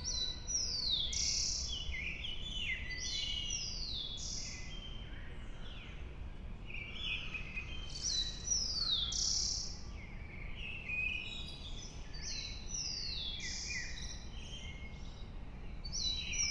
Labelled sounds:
Great Thrush (Turdus fuscater)
- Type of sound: song